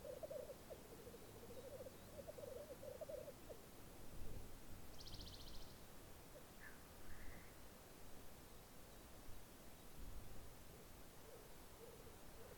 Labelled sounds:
Black Grouse (Lyrurus tetrix)
- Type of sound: song